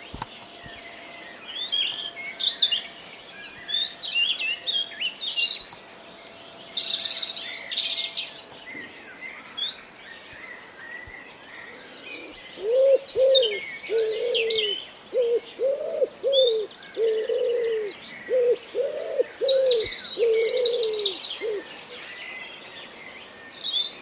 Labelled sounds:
Common Wood Pigeon (Columba palumbus)
- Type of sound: song